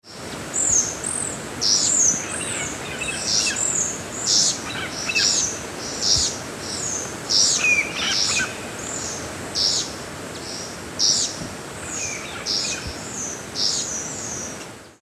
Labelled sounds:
Mountain Wren (Troglodytes solstitialis)
- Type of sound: call
- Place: Jujuy: PN Calilegua, Argentina
- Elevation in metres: 1500
- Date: 2000-02-03 19:05
- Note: Tape ref. B 585-610